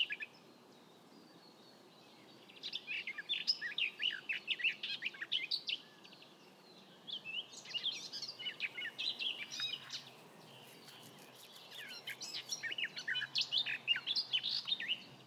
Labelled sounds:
Garden Warbler (Sylvia borin)